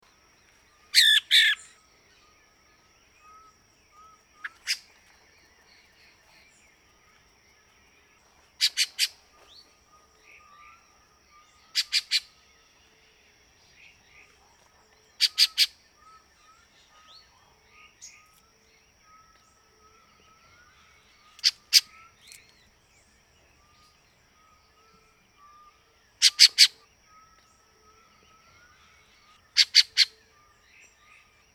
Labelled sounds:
Pale-breasted Thrush (Turdus leucomelas)
- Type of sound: call
- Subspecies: leucomelas
- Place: Pousada Penhasco, Chapada dos Guimarães, Mato Grosso, Brazil
- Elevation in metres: 800
- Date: 2012-10-04 17:20
- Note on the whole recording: natural vocalizations; three different all types from an individual perched in a large tree in dense forest at the edge of a large cliff